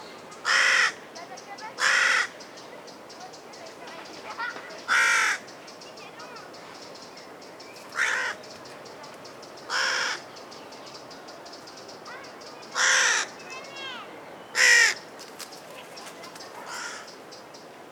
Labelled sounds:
Carrion Crow (Corvus corone)
- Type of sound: begging call
- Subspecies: corone
- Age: juvenile
- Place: Botanical school, Jardin des Plantes, Paris, Île-de-France, France
- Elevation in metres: 40
- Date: 2019-06-19 19:00
- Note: 6-7 week-old fledgeling begging from his parents (dubbed 'Rei' and 'Shun' by the recordist) in a public park and following them as they fly away. Background noise: children Distance: <5m Equipment: Tascam DR-100mkIII + Sennheiser ME66/K6 + Rycote Super Softie Edits: -6dB high-pass filter at 300Hz